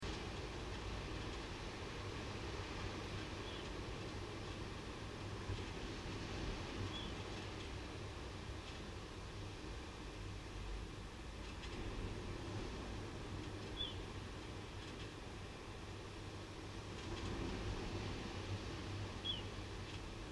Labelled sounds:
Little Ringed Plover (Charadrius dubius)
- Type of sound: call, flight call, nocturnal flight call
- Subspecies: curonicus
- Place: Premià de Mar, Spain
- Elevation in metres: 0
- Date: 2021-03-10 01:30